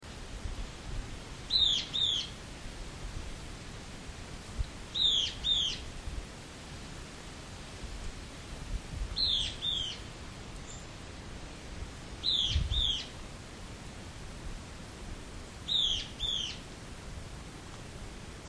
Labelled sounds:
Euler's Flycatcher (Lathrotriccus euleri)
- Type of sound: call
- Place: PARNA da Lagoa do Peixe, Tavares, Rio Grande do Sul, Brazil
- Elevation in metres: 0
- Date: 2011-09-20 11:00